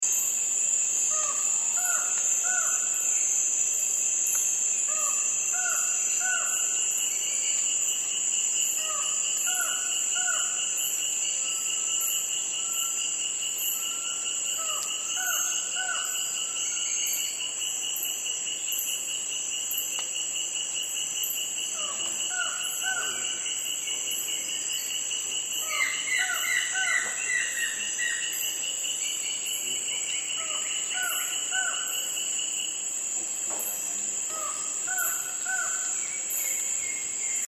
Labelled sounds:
Lined Forest Falcon (Micrastur gilvicollis)
- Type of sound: call
- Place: Brownsweg, Brokopondo, Suriname
- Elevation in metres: 500
- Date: 2017-11-13 16:21